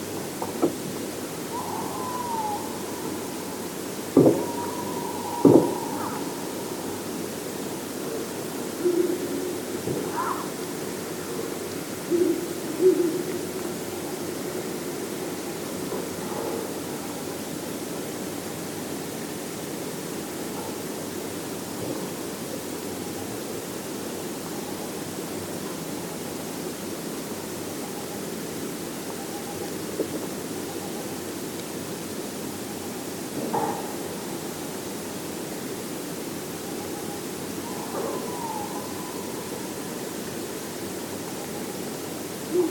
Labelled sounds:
Tawny Owl (Strix aluco)
- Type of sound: song